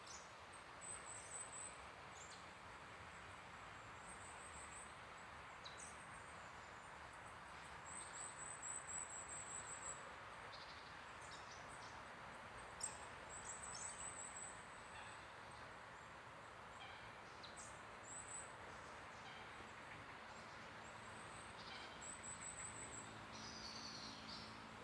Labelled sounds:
Goldcrest (Regulus regulus)
- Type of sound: call
- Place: Leeuwarden, Leeuwarden, Friesland, Netherlands
- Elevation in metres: 0
- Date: 2020-11-02 16:50